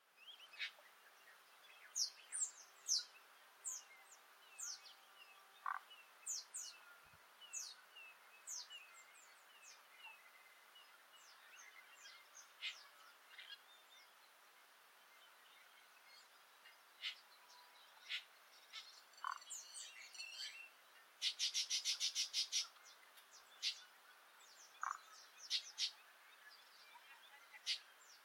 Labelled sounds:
Black-headed Weaver (Ploceus melanocephalus)
- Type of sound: call, song
- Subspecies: melanocephalus
- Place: Technopôle, Dakar, Senegal
- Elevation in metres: 0
- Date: 2016-04-17 08:00